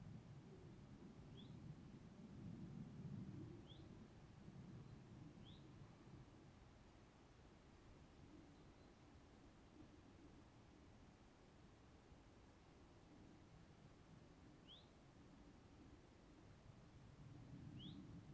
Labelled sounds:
Common Chiffchaff (Phylloscopus collybita)